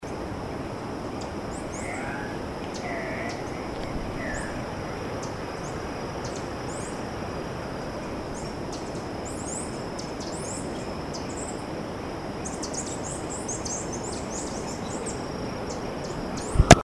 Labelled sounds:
Paradise Tanager (Tangara chilensis)
- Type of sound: song
- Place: San Pedro (i.e. Cock of the Rock Lodge), Manu Road (1500-1700), Peru
- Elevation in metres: 1200
- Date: 2011-11-11 08:00